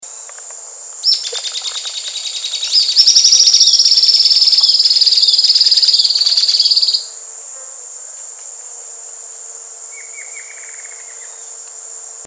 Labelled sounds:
Grey Elaenia (Myiopagis caniceps)
- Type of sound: duet, song
- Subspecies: caniceps
- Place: Poço Preto trail, Iguaçu NP, Parana state, Brazil
- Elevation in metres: 200
- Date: 2011-02-17 13:30
- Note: Response to playback from the second pair in forest edge by flooded area. Interesting that the two birds are giving distinct vocalizations (sexual repertoires?). The male bird had pale irides, the female had brown irides and a green back. Photo: